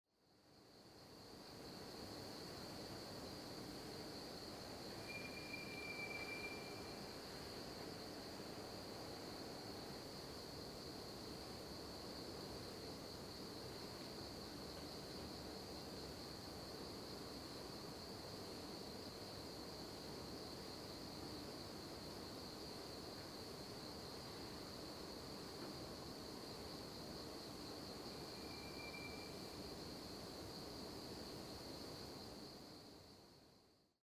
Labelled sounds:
White's Thrush (Zoothera aurea)
- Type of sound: song
- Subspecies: aurea
- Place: Tianlin Community, Shanghai, China
- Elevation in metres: 10
- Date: 2022-09-27 04:49
- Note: suspected ID, aurea's song is rare in this location and season